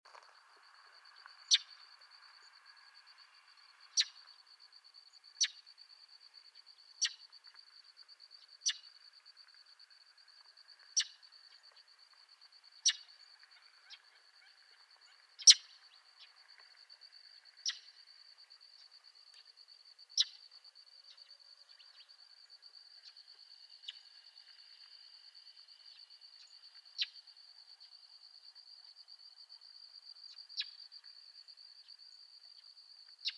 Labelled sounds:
Northern Mockingbird (Mimus polyglottos)
- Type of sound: vesper calling
- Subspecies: polyglottos
- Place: Leslie Canyon National Wildlife Refuge, Cochise County, Arizona, United States
- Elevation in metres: 1400
- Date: 2020-09-20 18:41